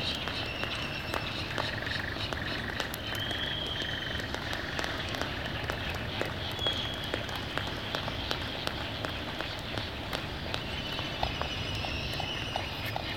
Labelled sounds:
Laysan Albatross (Phoebastria immutabilis)